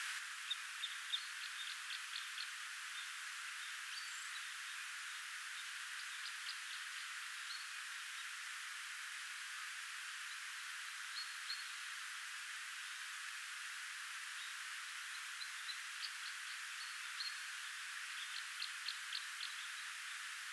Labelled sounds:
Red Crossbill (Loxia curvirostra)
- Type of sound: flight call, song
- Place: Siebentischwald, Augsburg, Bavarian Swabia, Bavaria(negra I), Germany
- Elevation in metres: 500
- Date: 2016-01-15 08:00